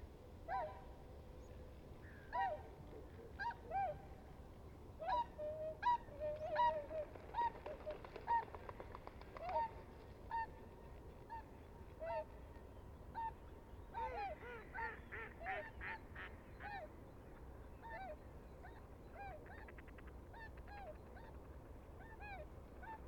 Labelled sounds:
Tundra Swan (Cygnus columbianus)